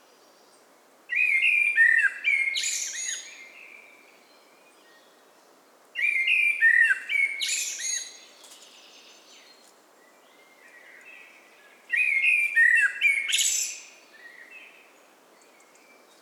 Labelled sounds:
Common Blackbird (Turdus merula)
- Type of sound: song